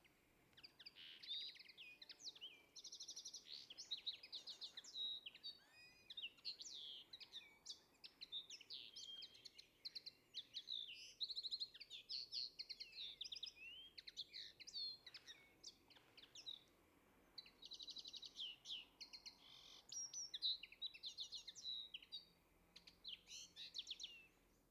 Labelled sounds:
Common Linnet (Linaria cannabina)
- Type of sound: song
- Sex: male
- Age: adult
- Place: Helgøya, Ringsaker, Hedmark, Norway
- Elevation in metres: 280
- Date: 2024-04-21 12:22